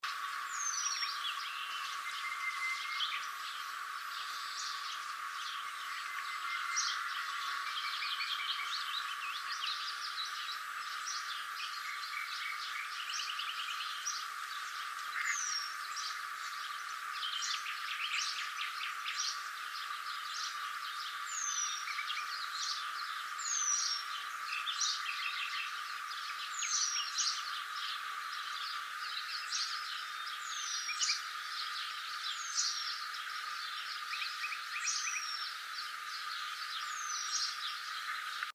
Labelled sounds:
Eurasian Penduline Tit (Remiz pendulinus)
- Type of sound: call
- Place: paseo de san juan de aznalfarache, sevilla, andalucía, Spain
- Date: 2015-04-11